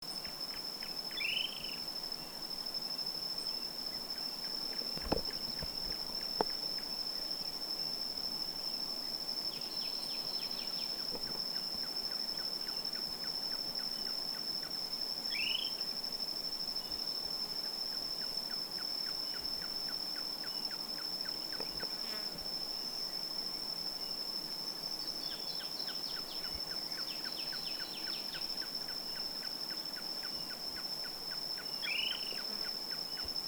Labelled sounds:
Short-crested Flycatcher (Myiarchus ferox)
- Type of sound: call
- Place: Alagoinhas, Bahia, Brazil
- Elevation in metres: 150
- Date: 2014-03-22 6:00
- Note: FCF0804 - Fonoteca Casa da Floresta